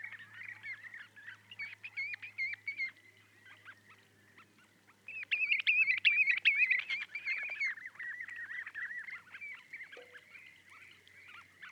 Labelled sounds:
Common Ringed Plover (Charadrius hiaticula)